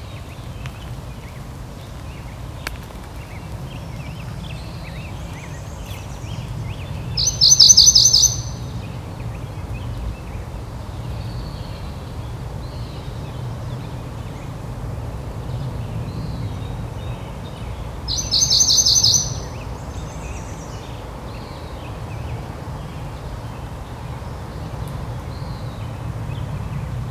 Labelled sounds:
Spotted Towhee (Pipilo maculatus)
- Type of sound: song